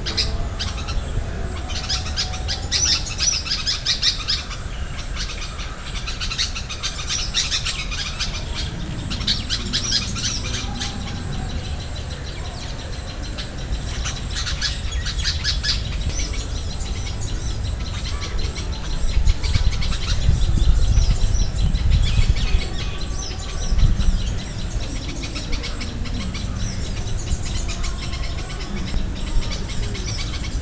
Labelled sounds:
Red-vented Bulbul (Pycnonotus cafer)
- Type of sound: call